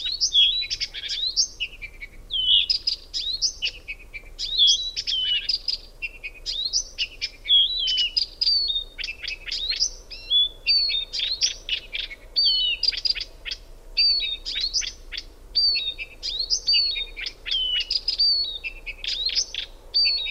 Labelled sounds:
Blyth's Reed Warbler (Acrocephalus dumetorum)